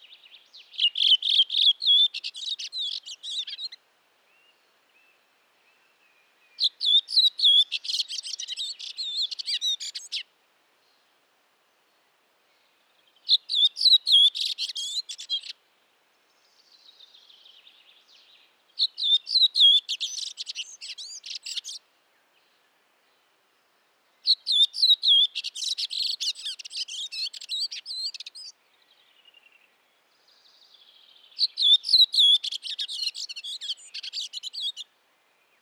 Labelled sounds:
Redwing (Turdus iliacus)
- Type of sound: song